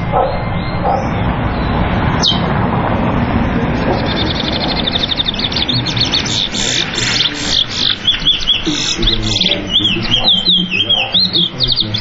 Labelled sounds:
Chestnut-bellied Seed Finch (Sporophila angolensis)
- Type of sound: song